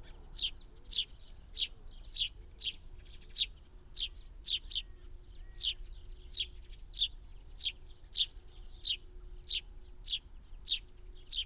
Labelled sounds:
Eurasian Tree Sparrow (Passer montanus)
- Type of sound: call